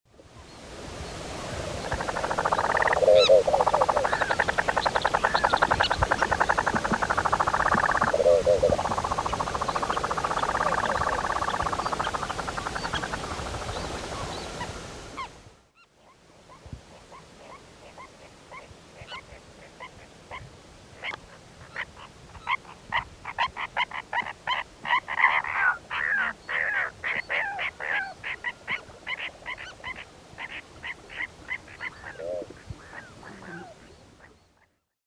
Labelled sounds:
Sand-colored Nighthawk (Chordeiles rupestris)
- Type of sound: call, flight call
- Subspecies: rupestris
- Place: Loreto/Ucayali: Río Ucayali, ca. 60 km N of Pucallpa, Peru
- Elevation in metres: 150